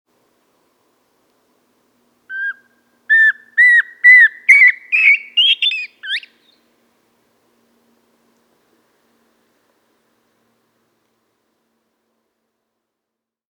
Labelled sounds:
Eurasian Pygmy Owl (Glaucidium passerinum)
- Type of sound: call
- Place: Laggaretomten, Fröstorp, Tibro, Västergötland, Sweden
- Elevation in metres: 150
- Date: 2014-10-02 19:04
- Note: Autum call